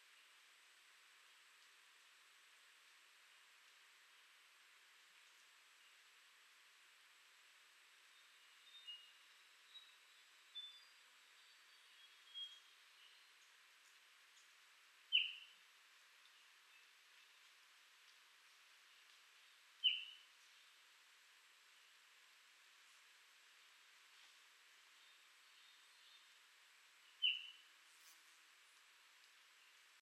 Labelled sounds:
Guatemalan Tyrannulet (Zimmerius vilissimus)
- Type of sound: call